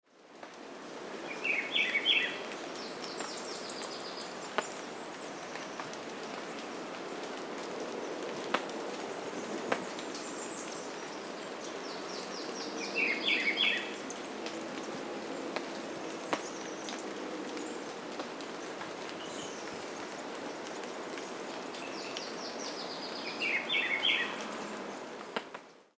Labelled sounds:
Rufous-browed Peppershrike (Cyclarhis gujanensis)
- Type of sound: song
- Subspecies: contrerasi
- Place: Reserva Tapichalaca, Zamora Chinchipe, Ecuador
- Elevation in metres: 2500
- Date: 2016-08-18 17:00